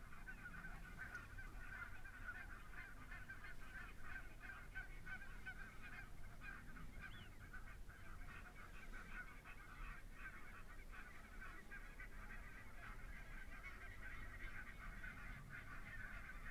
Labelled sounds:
Barnacle Goose (Branta leucopsis)
- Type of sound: call